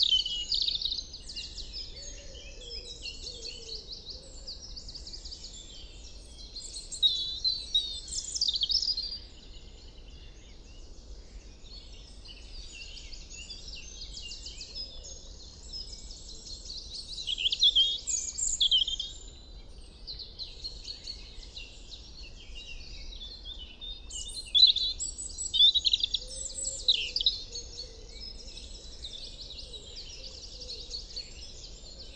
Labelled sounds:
European Robin (Erithacus rubecula)
- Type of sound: song